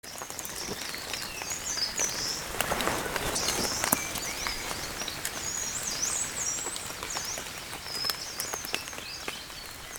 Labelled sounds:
Large Hawk-Cuckoo (Hierococcyx sparverioides)
- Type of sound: song
- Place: Khasanskiy rayon, Primorskiy kray, Russian Federation
- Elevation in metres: 130
- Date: 2015-05-15 07:00
- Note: Has sounded 1 phrase on the fly, between 3.5-4.5 seconds. An oak forest On the Hills of in the mist. This species I have seen and wrote down their voices in Vietnam. This is the first registration of species in Russia. In Korea, this species is considered rare vagrants. For Russia rare success